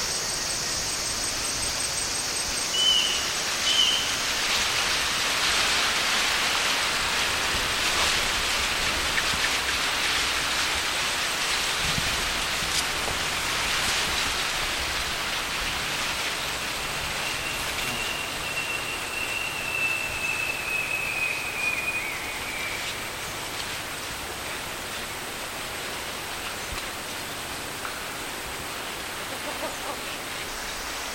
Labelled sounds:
Variable Goshawk (Accipiter hiogaster)
- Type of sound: call